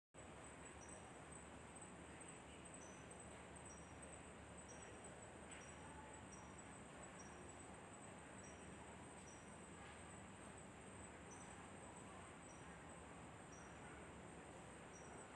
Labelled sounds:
Pale-legged Leaf Warbler (Phylloscopus tenellipes)
- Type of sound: call
- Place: Macritchie Petai Trail (near Singapore), Singapore
- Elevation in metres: 30
- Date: 2021-11-27 17:30